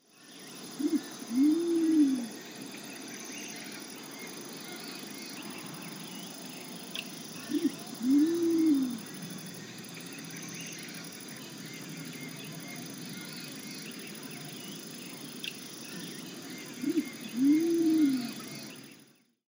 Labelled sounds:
Torresian Imperial Pigeon (Ducula spilorrhoa)
- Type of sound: call
- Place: Kakadu National Park (near Kakadu), Northern Territory, Australia
- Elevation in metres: 10
- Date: 2013-11-06 07:30